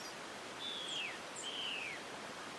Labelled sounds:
Plain-crested Elaenia (Elaenia cristata)
- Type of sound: song
- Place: São Roque de Minas, Minas Gerais, Brazil
- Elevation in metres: 850
- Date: 2013-05-08 14:00